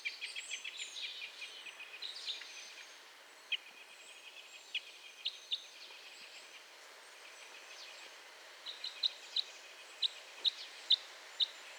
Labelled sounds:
Red Crossbill (Loxia curvirostra)